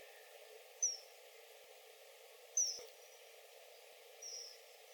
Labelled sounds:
Common Kingfisher (Alcedo atthis)
- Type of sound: flight call, nocturnal flight call
- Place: Genova, Città Metropolitana di Genova, Liguria, Italy
- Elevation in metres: 10
- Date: 2020-11-24 07:11
- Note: not sure whether it's a migrant Alcedo atthis since the species winters here regularly. What makes me doubtful is that I recorded it in an area without water with lots of buildings